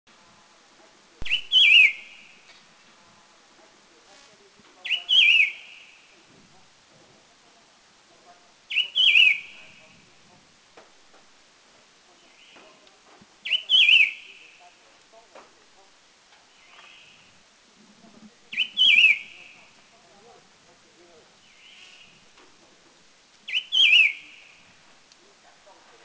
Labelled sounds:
White-whiskered Laughingthrush (Trochalopteron morrisonianum)
- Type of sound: song
- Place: Hehuan E. Peak Trail, Taroko National Park, Taiwan
- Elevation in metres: 3100
- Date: 2009-04-10 08:30